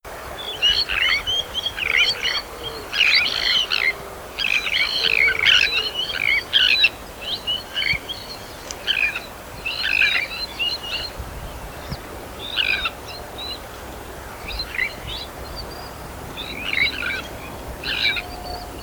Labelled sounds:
Sandwich Tern (Thalasseus sandvicensis)
- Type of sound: begging call, flight call
- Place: Gedser, Kroghage, Denmark
- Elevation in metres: 0
- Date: 2010-09-05 06:27
- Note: Adults with 1cy birds - possible on migration